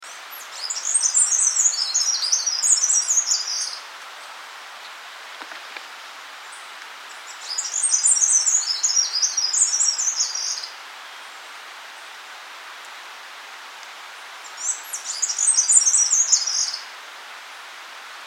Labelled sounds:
Ochraceous Wren (Troglodytes ochraceus)
- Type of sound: song
- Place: Boquete, Chiriqui, Panama
- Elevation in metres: 1600
- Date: 2012-08-10 14:00